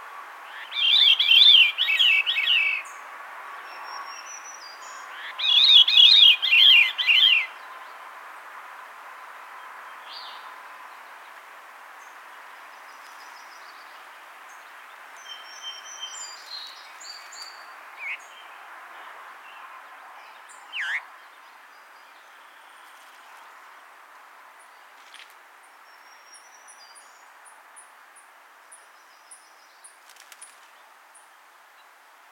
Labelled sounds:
Veery (Catharus fuscescens)